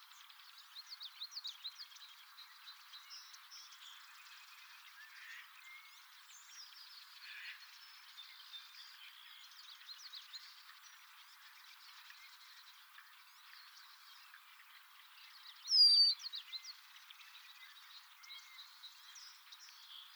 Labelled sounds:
Brown-headed Cowbird (Molothrus ater)
- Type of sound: call